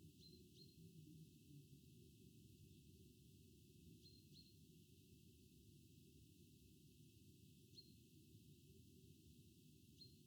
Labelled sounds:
Common Chaffinch (Fringilla coelebs)